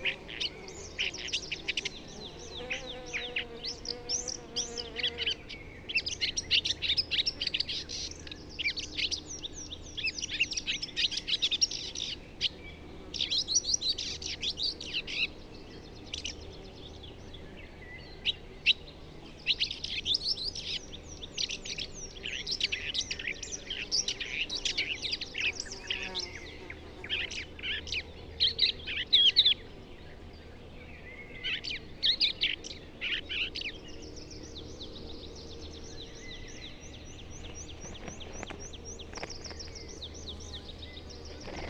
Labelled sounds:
Red-backed Shrike (Lanius collurio)
- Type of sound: song